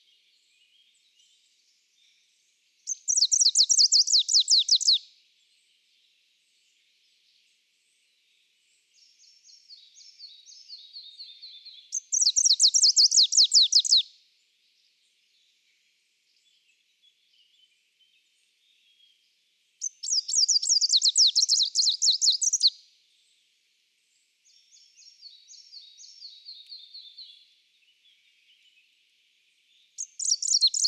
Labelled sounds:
Greenish Warbler (Phylloscopus trochiloides)
- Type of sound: song